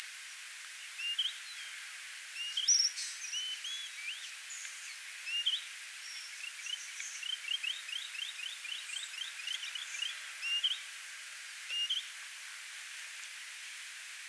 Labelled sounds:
Greater Pewee (Contopus pertinax)
- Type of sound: call, song
- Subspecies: pertinax
- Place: Mx, Distrito Federal, Xochimilco, Mexico
- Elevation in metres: 2200
- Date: 2020-10-03 07:30